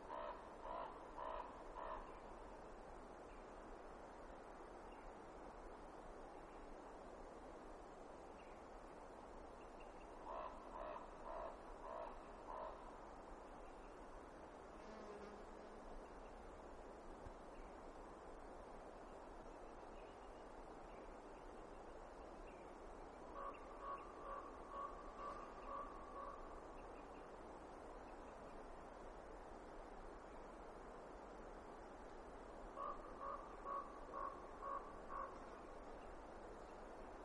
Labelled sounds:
Northern Raven (Corvus corax)
- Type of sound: call